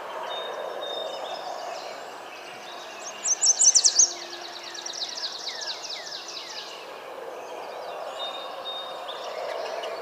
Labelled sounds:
American Yellow Warbler (Setophaga aestiva)
- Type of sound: song